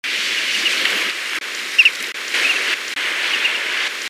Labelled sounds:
Ruddy Turnstone (Arenaria interpres)
- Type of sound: alarm call, flight call
- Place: Nowy Dwór Gdański County, Pomeranian Voivodeship, Poland
- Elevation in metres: 0
- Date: 2013-09-05 17:00
- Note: 4 different taking off birds